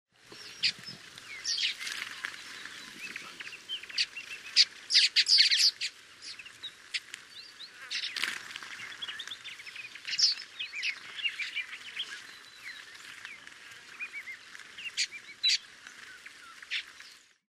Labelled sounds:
Red-billed Quelea (Quelea quelea)
- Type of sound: call
- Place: Zaagkuildrift road to Kgomo-Kgomo, Gauteng, South Africa
- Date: 2013-02-02 10:00